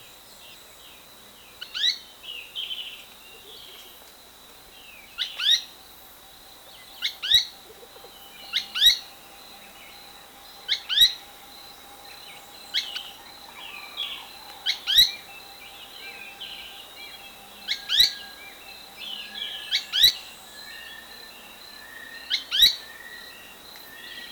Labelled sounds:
Azara's Spinetail (Synallaxis azarae)
- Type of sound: song